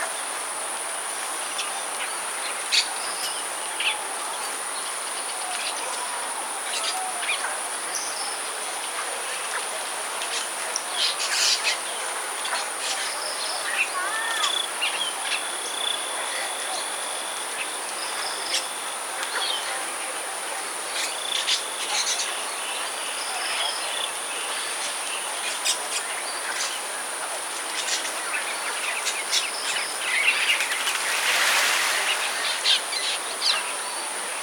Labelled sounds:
Daurian Starling (Agropsar sturninus)
- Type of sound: call